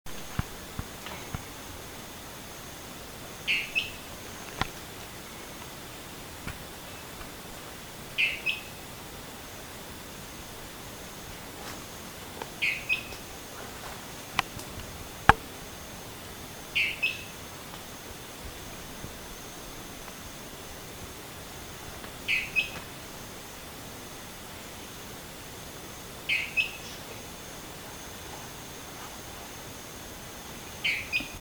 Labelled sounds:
Dwarf Tyrant-Manakin (Tyranneutes stolzmanni)
- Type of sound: song
- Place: San Carlos Guaroa, Meta, Colombia
- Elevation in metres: 220
- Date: 2013-10-05 10:30